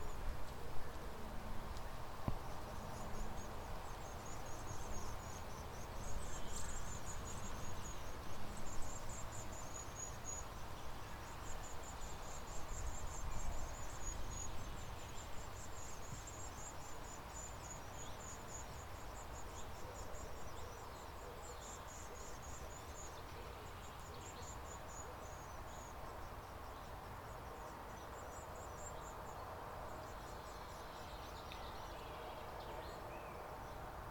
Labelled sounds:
Eurasian Nuthatch (Sitta europaea)